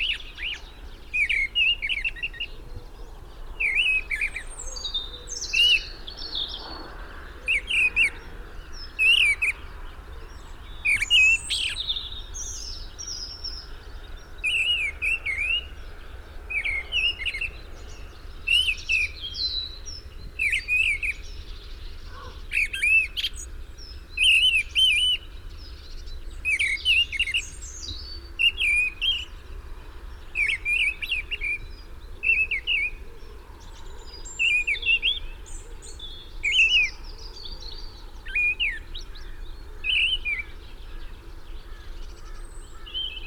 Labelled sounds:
Mistle Thrush (Turdus viscivorus)
- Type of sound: song